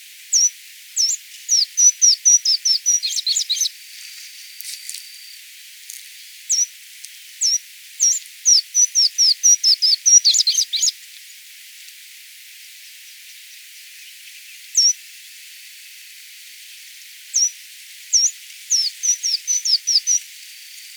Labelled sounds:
Malachite Sunbird (Nectarinia famosa)
- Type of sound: song
- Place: Banda-cottage, forest edge, agricultur landscape, Mafwemiro forest, Mpwapwa, Dodoma Region, Tanzania
- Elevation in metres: 1864
- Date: 2019-06-17 15:55